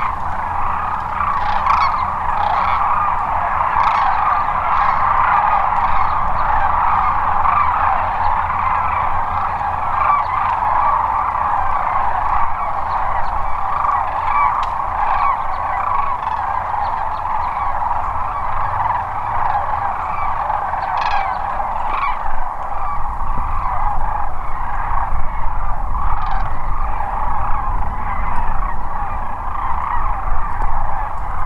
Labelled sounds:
Sandhill Crane (Antigone canadensis)